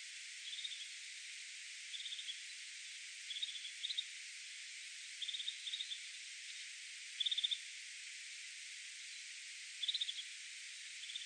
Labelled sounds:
European Crested Tit (Lophophanes cristatus)
- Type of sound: call